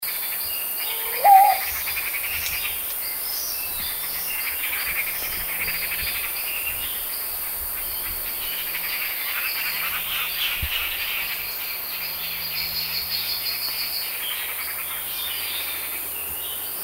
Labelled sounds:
White-browed Owl (Athene superciliaris)
- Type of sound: call
- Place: Chez Arol, Masoala NP, Madagascar
- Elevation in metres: 200
- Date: 2013-12-08 11:30